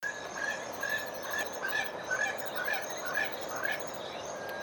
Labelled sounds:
Red-necked Spurfowl (Pternistis afer)
- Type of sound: call
- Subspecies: humboldtii
- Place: Mutare, Manicaland Province, Zimbabwe
- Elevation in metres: 1600
- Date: 2019-12-10 15:00